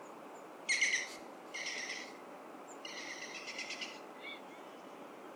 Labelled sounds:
European Green Woodpecker (Picus viridis)
- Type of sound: call
- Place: Ravlunda skjutfält, Skåne, Sweden
- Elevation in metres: 30
- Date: 2018-07-28 06:00